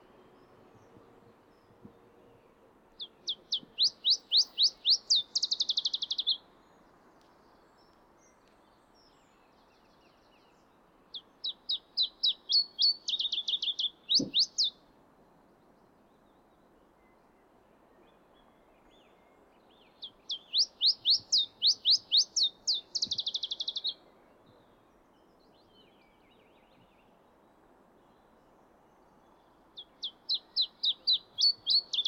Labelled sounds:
Iberian Chiffchaff (Phylloscopus ibericus)
- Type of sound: song